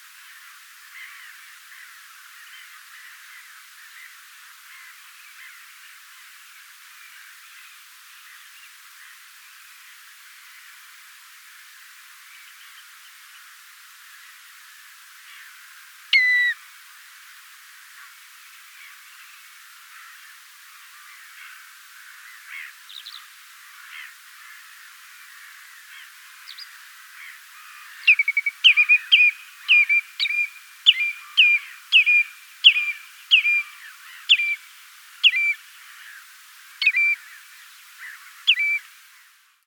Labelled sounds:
Common Redshank (Tringa totanus)
- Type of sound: call